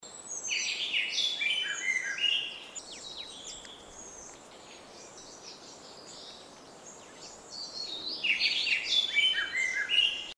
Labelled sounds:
Lesser Racket-tailed Drongo (Dicrurus remifer)
- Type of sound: song
- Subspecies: tectirostris
- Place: Zhemgang, Bhutan
- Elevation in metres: 1900
- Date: 2012-11-11 09:00
- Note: One of several birds seen here moving about primary forest